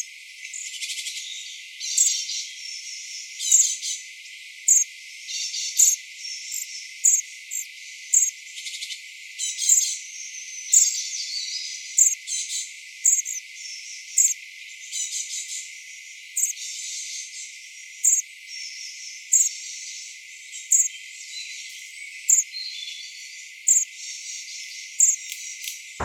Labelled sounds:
European Pied Flycatcher (Ficedula hypoleuca)
- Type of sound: begging call